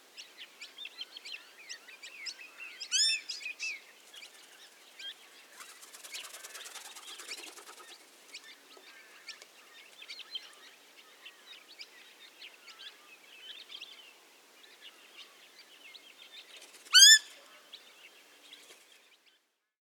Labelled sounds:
Yellow-throated Miner (Manorina flavigula)
- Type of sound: call